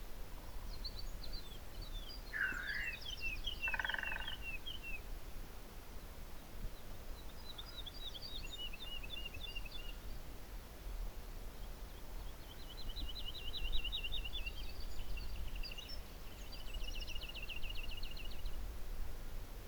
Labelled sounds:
Woodlark (Lullula arborea)
- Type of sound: song